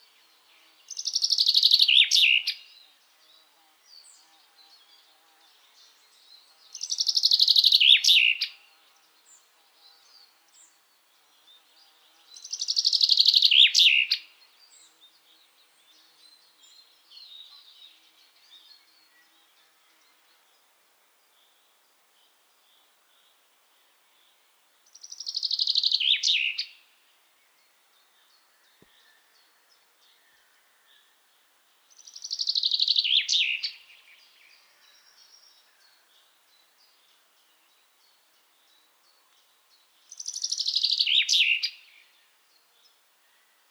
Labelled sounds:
Common Chaffinch (Fringilla coelebs)
- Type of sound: song